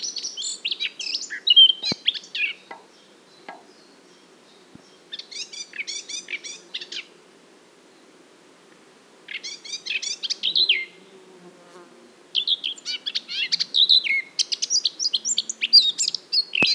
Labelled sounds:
Eurasian Blackcap (Sylvia atricapilla)